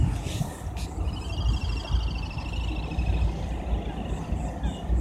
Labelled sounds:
Little Grebe (Tachybaptus ruficollis)
- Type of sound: Fighting, alarm call
- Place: OMR - Medavakkam Toll Gate (near Chennai), Kanchipuram, Tamil Nadu, India
- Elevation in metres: 0
- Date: 2017-08-27 07:00